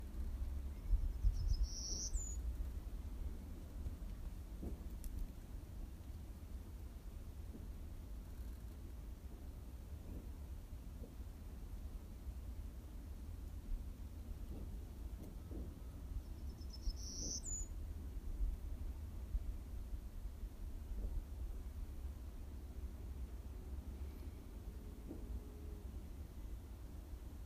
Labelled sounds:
Golden-cheeked Warbler (Setophaga chrysoparia)
- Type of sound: song, type a
- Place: Government Canyon State Natural Area, United States
- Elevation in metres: 360
- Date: 2017-03-16 10:52